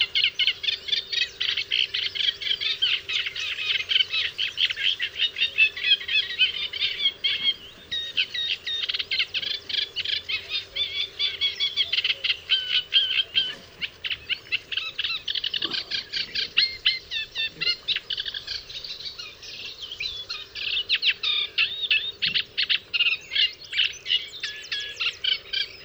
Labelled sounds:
Eurasian Reed Warbler (Acrocephalus scirpaceus)
- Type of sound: song